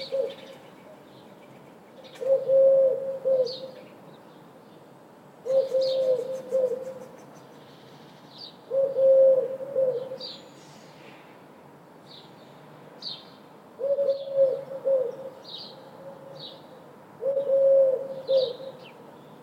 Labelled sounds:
Eurasian Collared Dove (Streptopelia decaocto)
- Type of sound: song